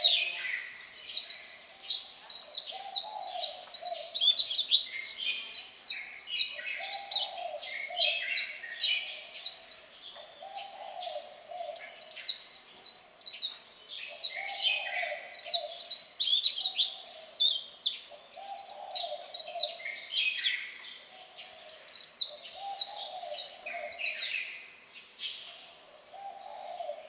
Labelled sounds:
Swinhoe's White-eye (Zosterops simplex)